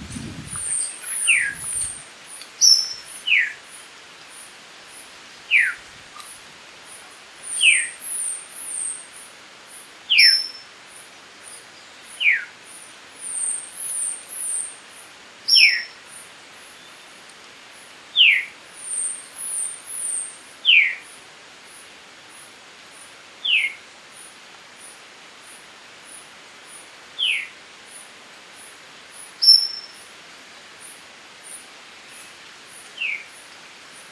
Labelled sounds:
Veery (Catharus fuscescens)
- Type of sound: song